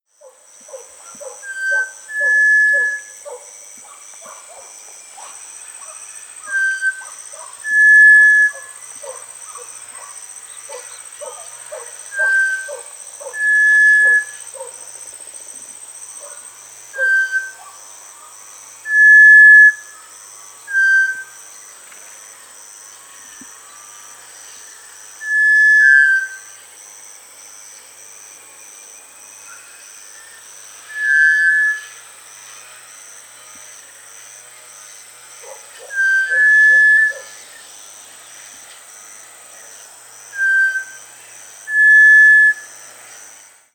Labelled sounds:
Cinereous Tinamou (Crypturellus cinereus)
- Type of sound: duet
- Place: Le Balisier, piste Coralie, Roura, French Guiana
- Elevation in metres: 20
- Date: 2020-08-25 18:00